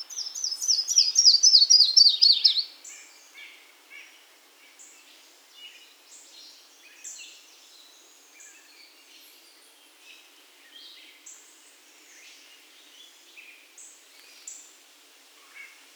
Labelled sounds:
Yellow-throated Warbler (Setophaga dominica)
- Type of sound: song